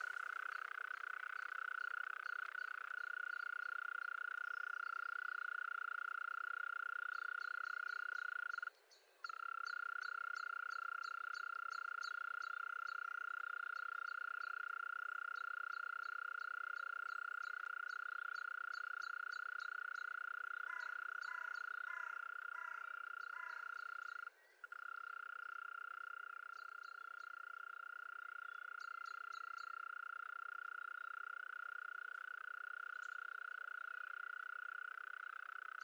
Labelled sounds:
European mole cricket (Gryllotalpa gryllotalpa)
- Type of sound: calling song
- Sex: male
- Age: adult
- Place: Westbroek, De Bilt, Utrecht, Netherlands
- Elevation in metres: 0
- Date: 2021-05-28 22:15